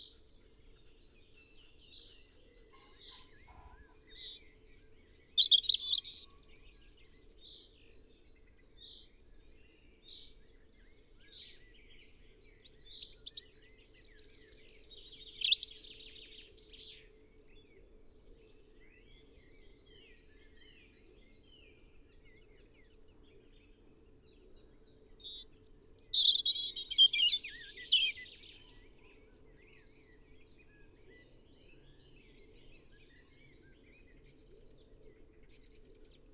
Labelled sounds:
European Robin (Erithacus rubecula)
- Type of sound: song